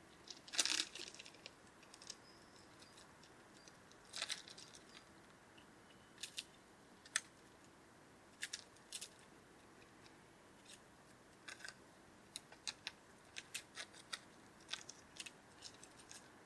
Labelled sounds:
Hooded Crow (Corvus cornix)